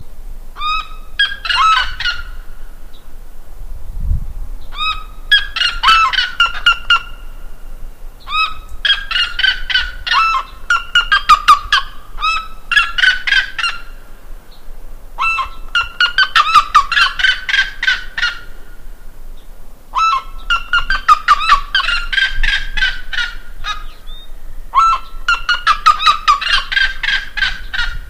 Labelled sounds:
Black-legged Seriema (Chunga burmeisteri)
- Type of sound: duet, song
- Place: Boyuibe Road, Bolivia
- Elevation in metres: 800
- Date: 2010-08-31 09:40
- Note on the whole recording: in response to prerecorded song